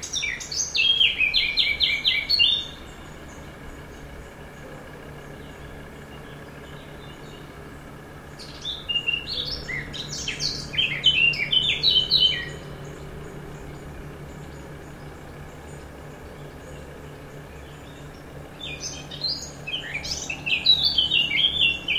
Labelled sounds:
Eurasian Blackcap (Sylvia atricapilla)
- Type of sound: song